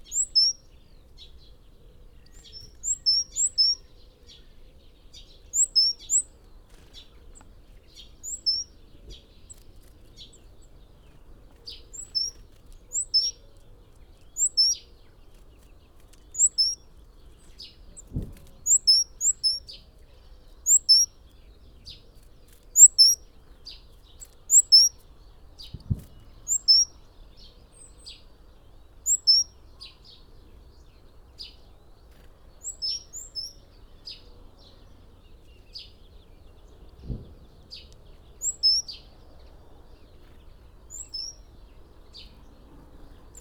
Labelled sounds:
Great Tit (Parus major)
- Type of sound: call